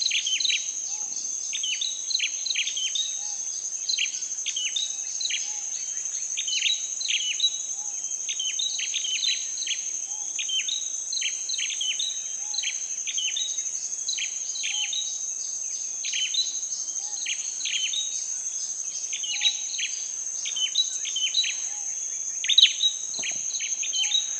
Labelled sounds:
Ashy Tailorbird (Orthotomus ruficeps)
- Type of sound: song